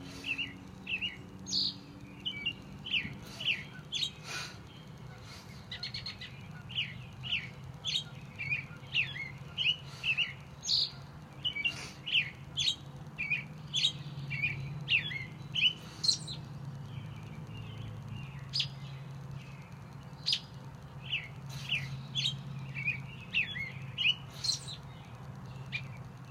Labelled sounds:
American Robin (Turdus migratorius)